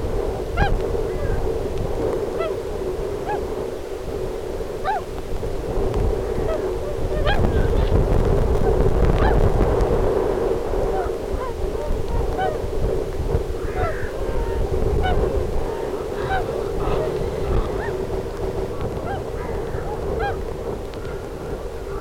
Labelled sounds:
Tundra Swan (Cygnus columbianus)